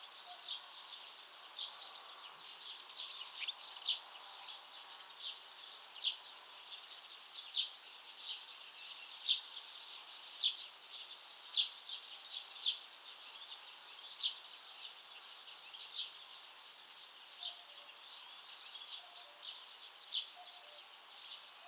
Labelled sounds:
Eurasian Tree Sparrow (Passer montanus)